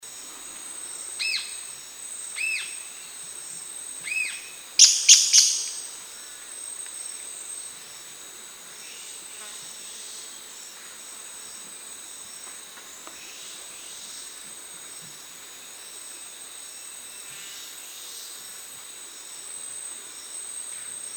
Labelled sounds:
Black-bellied Cuckoo (Piaya melanogaster)
- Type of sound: call, song
- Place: Cristalino Jungle Lodge, MT, Brazil
- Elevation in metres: 250
- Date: 2003-04-04 09:27
- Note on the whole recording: Beside lodge. After playback